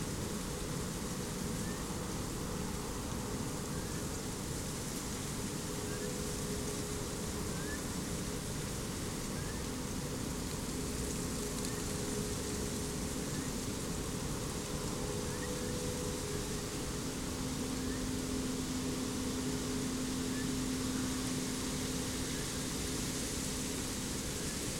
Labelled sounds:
Eurasian Curlew (Numenius arquata)
- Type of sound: nocturnal flight call
- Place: Moeskroen, Henegouwen, Waals Gewest, Belgium
- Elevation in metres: 40
- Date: 2020-06-12 00:30